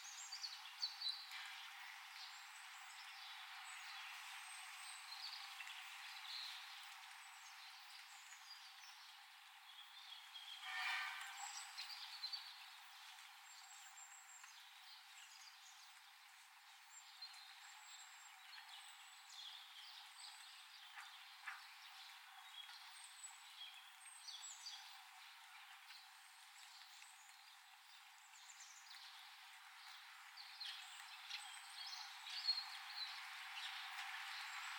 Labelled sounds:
European Robin (Erithacus rubecula)
- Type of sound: song